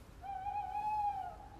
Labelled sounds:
Tawny Owl (Strix aluco)
- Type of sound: song
- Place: Padova, Provincia di Padova, Veneto, Italy
- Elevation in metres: 10
- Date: 2021-09-29 21:30